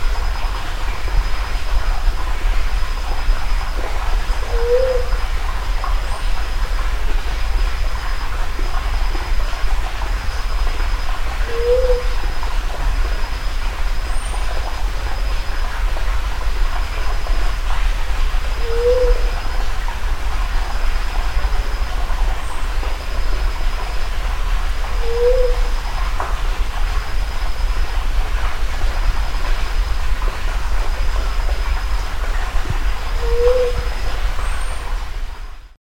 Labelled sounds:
Lined Quail-Dove (Zentrygon linearis)
- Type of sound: song